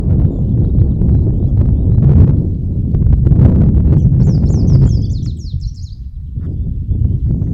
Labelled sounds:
Greenish Warbler (Phylloscopus trochiloides)
- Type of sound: song
- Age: adult
- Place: Lörudden, Sundsvall, Västernorrlands län, Sweden
- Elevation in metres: 10
- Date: 2020-05-29 06:15
- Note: No modification